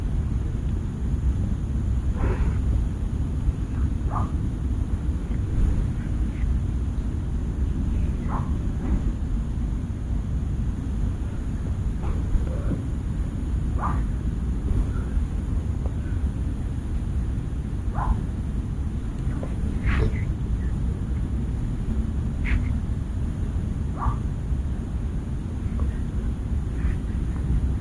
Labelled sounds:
Indian Scops Owl (Otus bakkamoena)
- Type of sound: call
- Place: Watapuluwa, Kandy, Sri Lanka
- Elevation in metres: 480
- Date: 2021-04-27 19:30